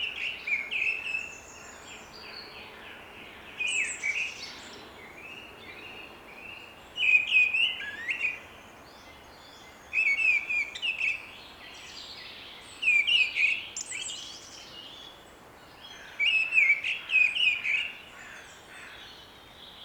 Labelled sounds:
Mistle Thrush (Turdus viscivorus)
- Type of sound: song